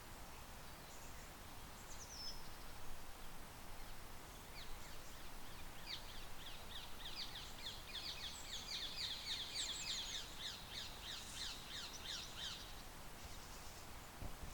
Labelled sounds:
Rose-ringed Parakeet (Psittacula krameri)
- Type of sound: call
- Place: London Borough of Barnet (near London), Greater London, England, United Kingdom
- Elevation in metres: 80
- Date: 2021-09-04 08:28